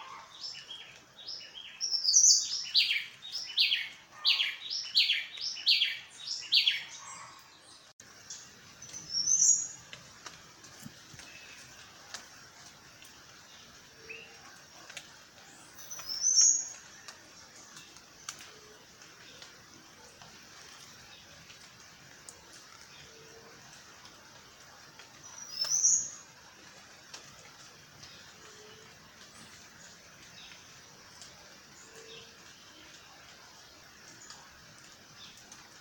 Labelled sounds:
Isthmian Wren (Cantorchilus elutus)